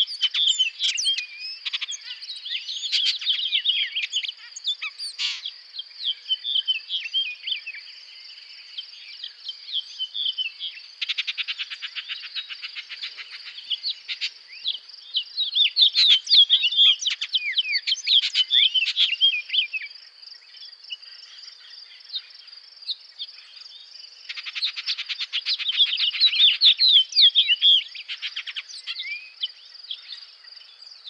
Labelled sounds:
Bullock's Oriole (Icterus bullockii)